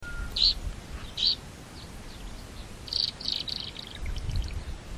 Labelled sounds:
White-rumped Swallow (Tachycineta leucorrhoa)
- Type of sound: song
- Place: Banhado do Maçarico region, Rio Grande, Rio Grande do Sul, Brazil
- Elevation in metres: 8
- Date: 2011-10-06 10:00
- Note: After playback; in fence in grassland-wetland mosaic